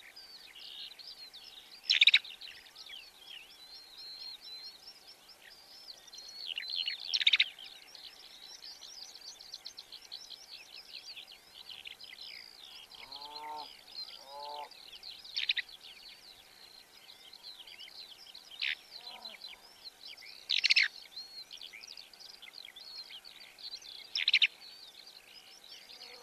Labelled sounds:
Eurasian Skylark (Alauda arvensis)